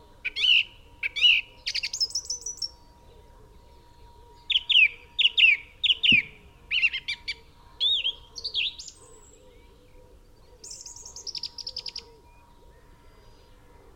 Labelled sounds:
Song Thrush (Turdus philomelos)
- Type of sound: song